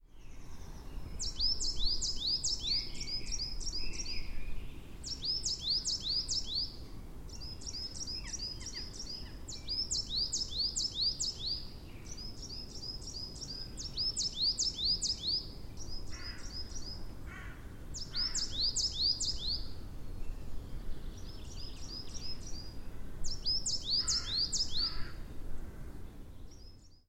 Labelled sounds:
Coal Tit (Periparus ater)
- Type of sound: song
- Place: Clandeboye Estate, Bangor, County Down, Northern Ireland, United Kingdom
- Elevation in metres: 70
- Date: 2015-03-22 11:00